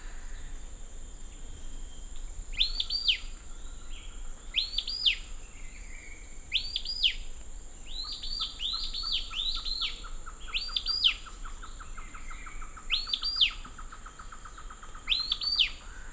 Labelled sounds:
Dot-backed Antbird (Hylophylax punctulatus)
- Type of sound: call, duet, song
- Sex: female, male
- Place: Area Protegida y Reserva Natural Aquicuana, Bolivia
- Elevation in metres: 140
- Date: 2021-08-30 10:25
- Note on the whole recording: First 3 calls are from male than the triplet is from female than another time 3x male than triplet female etc